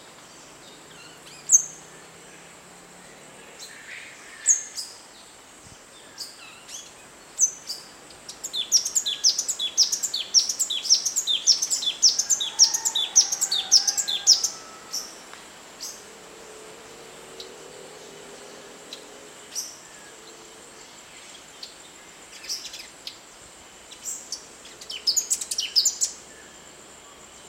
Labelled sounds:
Principe Speirops (Zosterops leucophaeus)